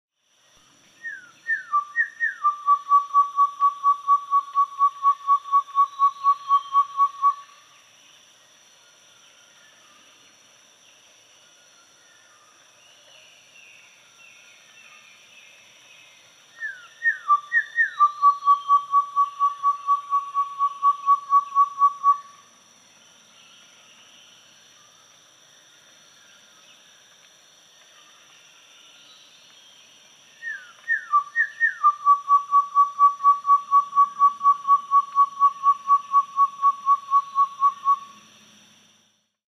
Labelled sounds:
Black-throated Babbler (Stachyris nigricollis)